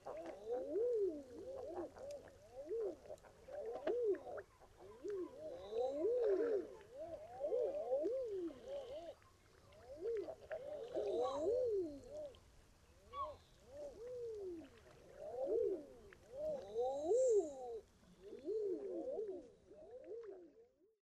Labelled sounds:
Common Eider (Somateria mollissima)